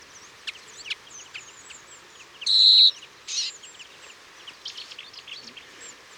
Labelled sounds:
Brambling (Fringilla montifringilla)
- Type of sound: call, flight call, song
- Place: Carolles, Manche, Normandie, France
- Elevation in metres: 40
- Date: 2021-10-26 09:00